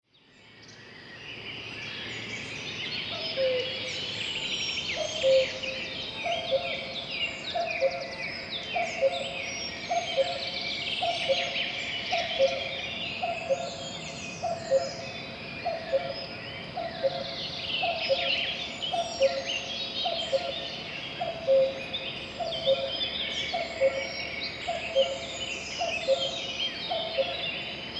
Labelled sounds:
Common Cuckoo (Cuculus canorus)
- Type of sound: aberrant, song
- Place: Naturpark Stromberg-Heuchelberg, Baden-Württemberg, Germany
- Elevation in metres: 300
- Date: 2015-05-18
- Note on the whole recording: At first I thought this unusual song to be the result of the bird's excitement. But it seems to be just the way it's singing. Morning, deciduous forest with very few coniferous trees. Aberrant songs in Naturpark Stromberg / Heuchelberg